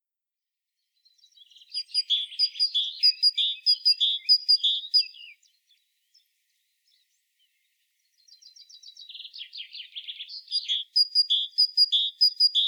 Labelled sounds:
Great Tit (Parus major)
- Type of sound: song
- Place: Andilly, Meurthe-et-Moselle, Lorraine, France
- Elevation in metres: 220
- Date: 2015-04-11 12:56